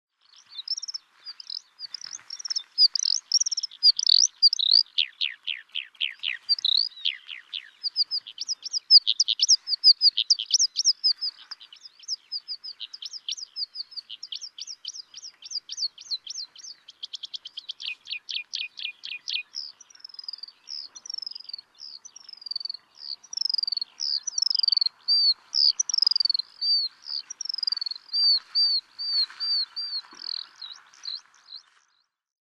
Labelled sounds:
Oriental Skylark (Alauda gulgula)
- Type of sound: song
- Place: Forested valley around Dulan, Qinghai, China
- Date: 2019-07-08 12:30